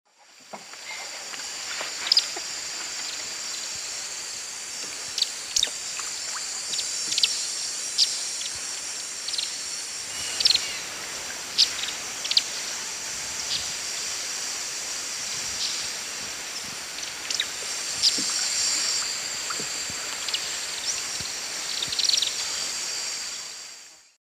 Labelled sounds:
White-banded Swallow (Atticora fasciata)
- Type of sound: call
- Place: Orellana: 'Tiputini Biodiversity Station', Ecuador
- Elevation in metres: 235